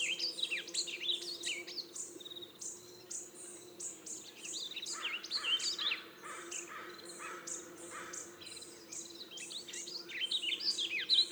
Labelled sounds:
Warbling Vireo (Vireo gilvus)
- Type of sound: song